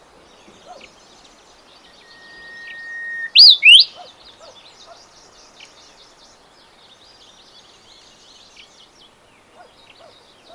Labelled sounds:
Brown-flanked Bush Warbler (Horornis fortipes)
- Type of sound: call, song
- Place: Erlangshan, Sichuan, China
- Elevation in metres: 2600
- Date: 2015-06-08 11:00